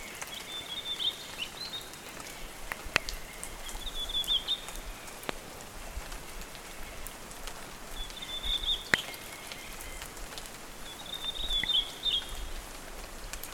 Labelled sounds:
Glossy-black Thrush (Turdus serranus)
- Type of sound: song
- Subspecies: fuscobrunneus
- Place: Gachalá, Cundinamarca, Colombia
- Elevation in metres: 2100
- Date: 2018-05-05 10:21